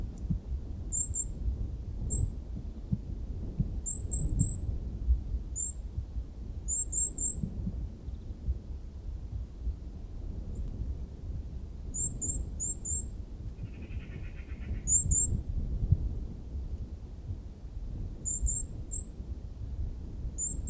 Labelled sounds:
Goldcrest (Regulus regulus)
- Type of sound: call
- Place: Turøy, Øygarden, Vestland, Norway
- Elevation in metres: 20
- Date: 2021-09-17 08:45